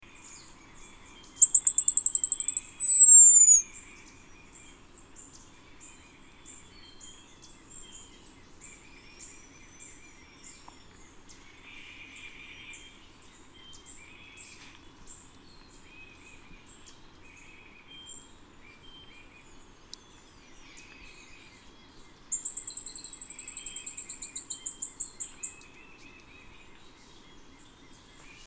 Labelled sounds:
Green-and-black Fruiteater (Pipreola riefferii)
- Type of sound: song
- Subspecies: confusa
- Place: Guacamayos Ridge, Napo, Ecuador
- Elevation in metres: 2000
- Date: 2011-01-15 07:00